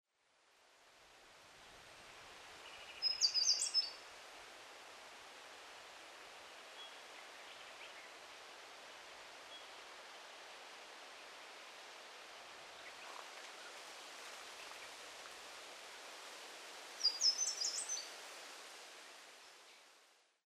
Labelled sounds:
Scarlet Myzomela (Myzomela sanguinolenta)
- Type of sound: song
- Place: Barron Gorge National Park, Queensland, Australia
- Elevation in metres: 420
- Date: 2015-08-18 12:30
- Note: Singing from bush